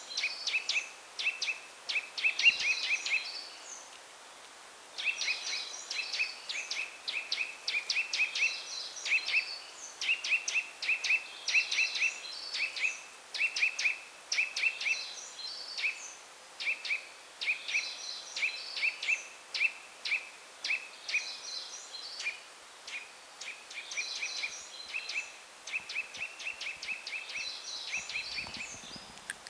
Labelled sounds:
Eurasian Nuthatch (Sitta europaea)